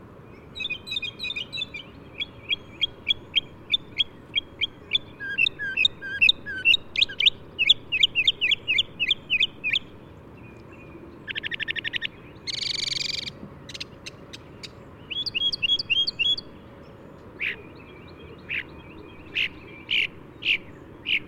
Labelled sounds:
Northern Mockingbird (Mimus polyglottos)
- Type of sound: imitation, song, imitates cope's gray treefrog at 48s, mimicry/imitation
- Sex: male
- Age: adult
- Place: Elon University (near Elon), Alamance County, North Carolina, United States
- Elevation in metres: 220
- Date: 2009-04-08 07:30
- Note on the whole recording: Recording made in the field on the campus of Elon University using a Zoom H4 solid state audio recorder attached to a Sennheiser ME62 omnidirectional microphone mounted in a 60-cm Telinga pro-universal parabola. I observed the focal bird ("Hardy") for 2hrs continuously starting at civil twilight. Hardy sang spontaneously for 62min of the 120min recording period, and I'm uploading a representative 1min subset of his singing behavior. The only modification made to the recording was to maximize the amplitude. At 0:48 Hardy imitates Cope's gray treefrog, a locally common frog species. For more information, contact me